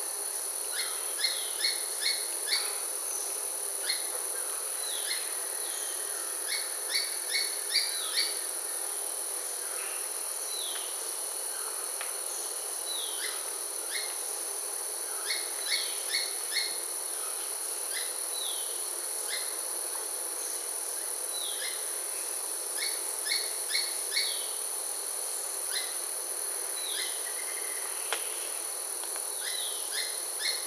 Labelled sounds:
Buff-throated Tody-Tyrant (Hemitriccus rufigularis)
- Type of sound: call